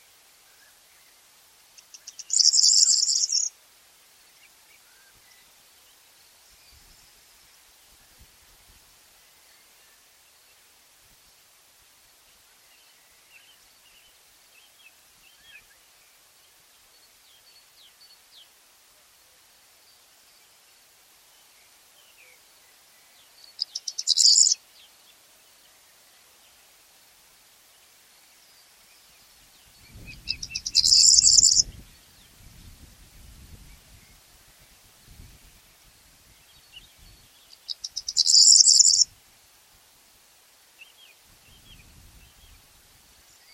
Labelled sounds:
Corn Bunting (Emberiza calandra)
- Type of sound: song